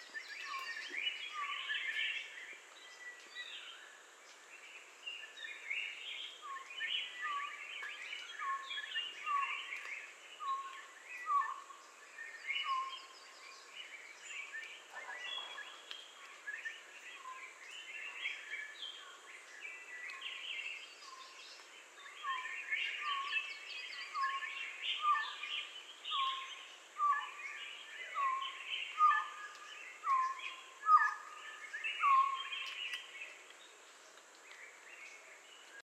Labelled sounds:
Resplendent Quetzal (Pharomachrus mocinno)